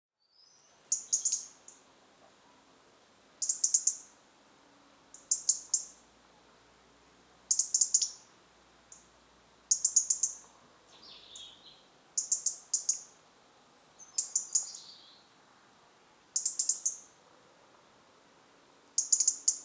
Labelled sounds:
European Robin (Erithacus rubecula)
- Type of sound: call
- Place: L'âne qui vole (near Cordes-sur-Ciel), Tarn, Occitanie, France
- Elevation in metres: 180
- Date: 2023-09-24 18:45